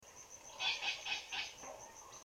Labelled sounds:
Least Bittern (Ixobrychus exilis)
- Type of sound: song
- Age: adult
- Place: Coatetelco, Miacatlán, Morelos, Mexico
- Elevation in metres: 950
- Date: 2021-12-15 12:30